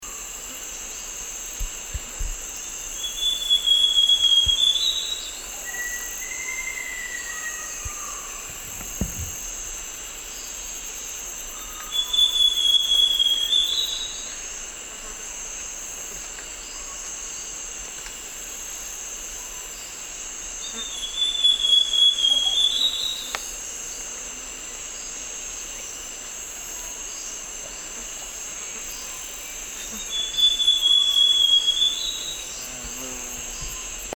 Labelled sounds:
Amazonian Grosbeak (Cyanoloxia rothschildii)
- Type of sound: song
- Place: Serranía Sadiri, Madidi NP, La Paz, Bolivia
- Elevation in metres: 650
- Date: 2019-10-11 10:36